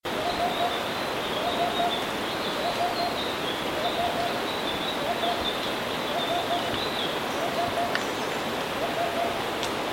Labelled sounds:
Brown-throated Barbet (Psilopogon corvinus)
- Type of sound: call
- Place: Gede Pangrango National Park, West Java Province, Java, Indonesia
- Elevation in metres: 1700
- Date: 2015-03-21